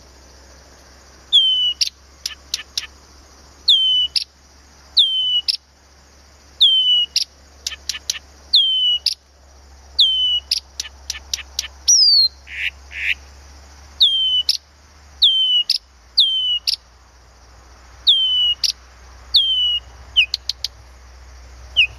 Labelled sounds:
Blyth's Reed Warbler (Acrocephalus dumetorum)